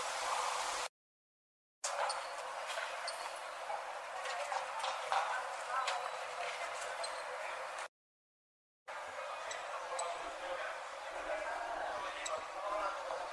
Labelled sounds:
Common Kestrel (Falco tinnunculus)